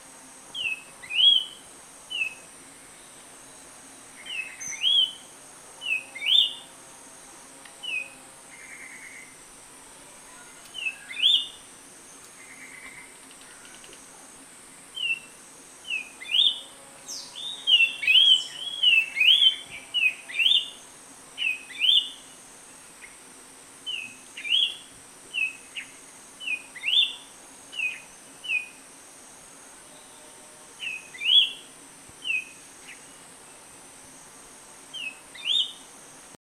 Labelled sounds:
Sumatran Babbler (Pellorneum buettikoferi)
- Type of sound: song